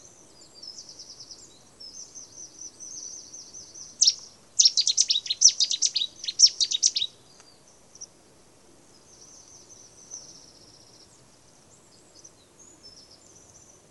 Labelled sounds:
Cetti's Warbler (Cettia cetti)
- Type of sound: song
- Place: Cahore Marsh, Ireland
- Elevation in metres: 0
- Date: 2022-04-25 19:00